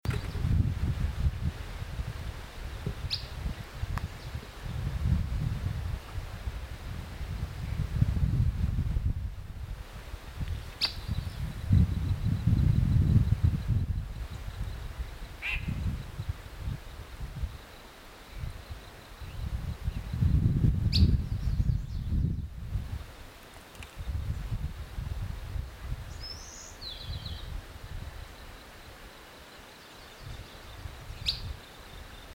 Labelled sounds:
Yellow-breasted Chat (Icteria virens)
- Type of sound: song
- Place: Las Cienegas National Conservation Area (Empire Gulch), Pima County, Arizona, United States
- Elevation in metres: 1400
- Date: 2018-05-26 06:00
- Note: Bird was 30' away from me in a dense thicket on the edge of a grassland where it meets a riparian wash. The Chat seems to mimic a flycatcher "whit" call, I just found that curious. It was actually pretty good and it fooled me for a bit